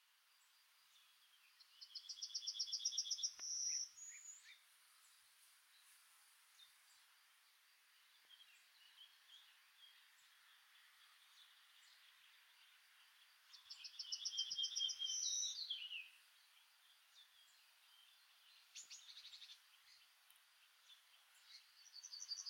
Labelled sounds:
Yellowhammer (Emberiza citrinella)
- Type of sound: song
- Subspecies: citrinella
- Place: En Bosset, Grilly, Ain, France
- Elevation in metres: 500
- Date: 2015-07-03 09:30
- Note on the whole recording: Same bird as XC255071